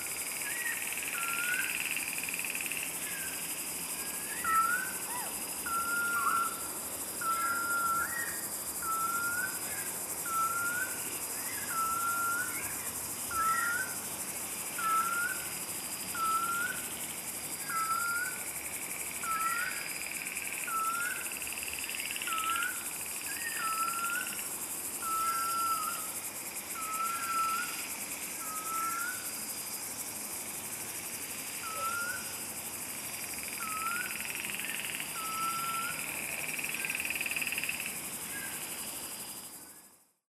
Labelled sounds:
Short-tailed Nighthawk (Lurocalis semitorquatus)
- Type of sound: song